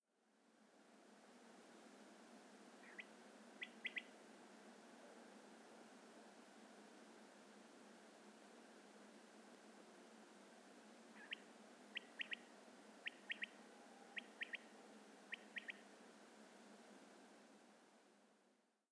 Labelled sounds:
Common Quail (Coturnix coturnix)
- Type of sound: flight call
- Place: Tychy Hetmańska (near Tychy), Tychy, śląskie, Poland
- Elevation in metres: 260
- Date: 2019-06-07 01:17
- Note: Nocturnal recording in the city, high pass filter 400 Hz 24 dB, ZOOM H1